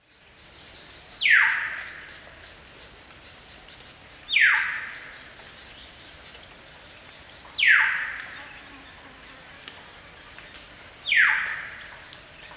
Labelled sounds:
Black-hooded Oriole (Oriolus xanthornus)
- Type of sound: call, song
- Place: Huai Kha Khaeng Wildlife Sanctuary, Amphoe Mae Poen, Chang Wat Nakhon Sawan, Thailand
- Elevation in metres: 220
- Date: 2014-12-07 16:30